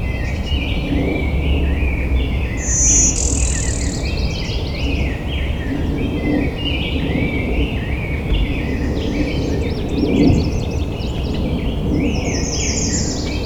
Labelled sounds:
Blue-winged Warbler (Vermivora cyanoptera)
- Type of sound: song